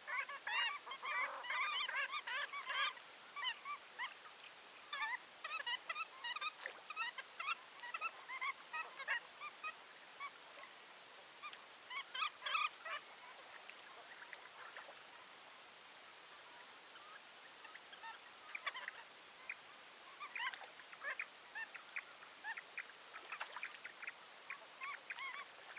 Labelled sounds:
Hooded Grebe (Podiceps gallardoi)